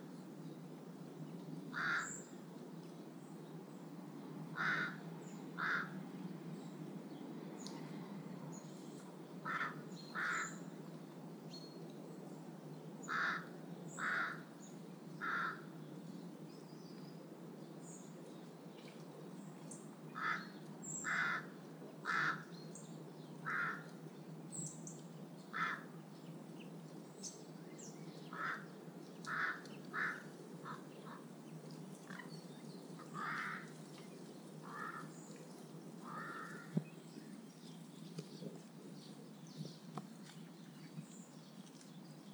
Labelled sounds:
Rook (Corvus frugilegus)